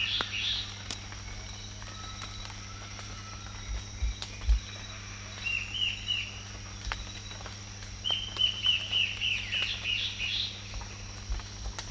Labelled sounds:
Peruvian Warbling Antbird (Hypocnemis peruviana)
- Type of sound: song